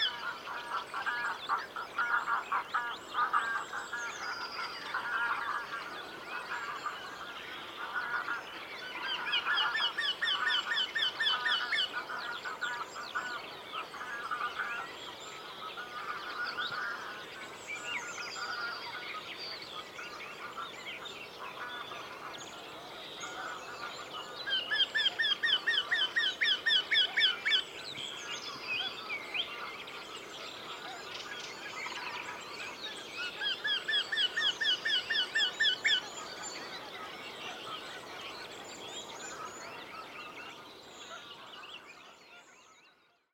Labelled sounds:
Eurasian Wryneck (Jynx torquilla)
- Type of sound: song